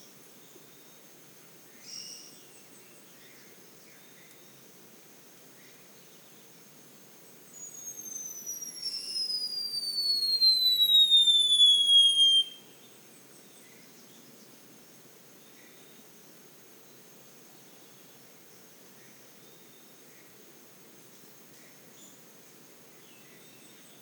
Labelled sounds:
Sharpbill (Oxyruncus cristatus)
- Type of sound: song